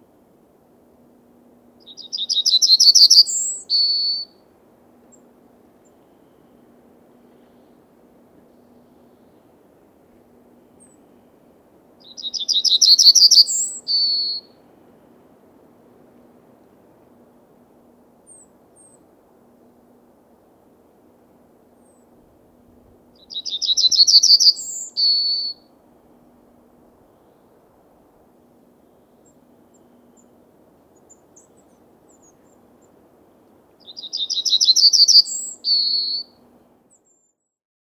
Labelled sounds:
Yellowhammer (Emberiza citrinella)
- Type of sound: song